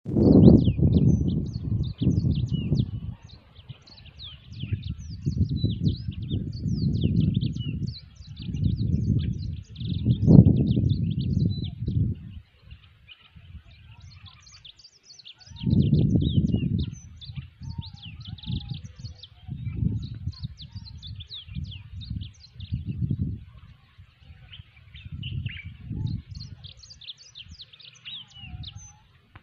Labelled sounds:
Reichenow's Seedeater (Crithagra reichenowi)
- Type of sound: song
- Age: adult
- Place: Mandegee farm, oloitoktok, Kenya
- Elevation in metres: 1500
- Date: 2020-11-08 10:25
- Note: a single bird on top of a bush